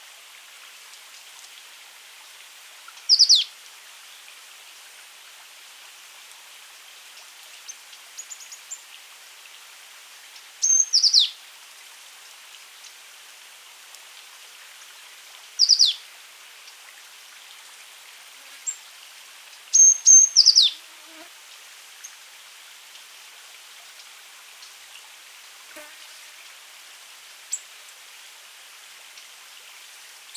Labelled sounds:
Azure Tit (Cyanistes cyanus)
- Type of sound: call